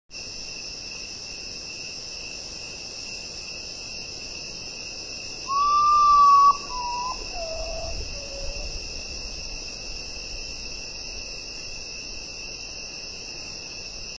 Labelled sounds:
Common Potoo (Nyctibius griseus)
- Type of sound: song
- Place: Alrededores Paso Centurión, Cerro Largo, Uruguay
- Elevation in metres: 70
- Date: 2015-02-19 22:00